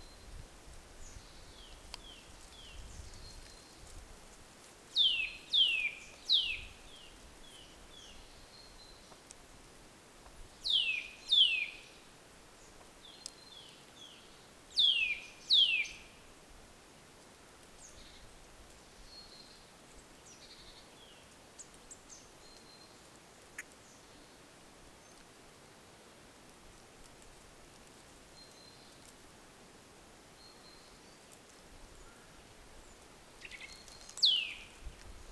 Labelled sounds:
Eurasian Nuthatch (Sitta europaea)
- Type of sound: song